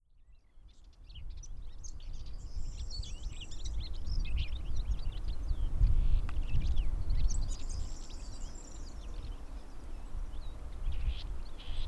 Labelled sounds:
Common Whitethroat (Curruca communis)
- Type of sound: song
- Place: Emek HaMayanot (near Meirav), Yizrael, North District, Israel
- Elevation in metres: 200
- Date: 2023-02-04 12:30